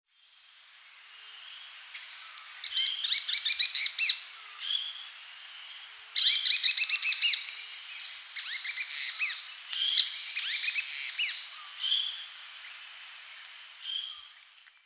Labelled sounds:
Whiskered Treeswift (Hemiprocne comata)
- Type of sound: song
- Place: Bala, Thailand
- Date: 2003-07-24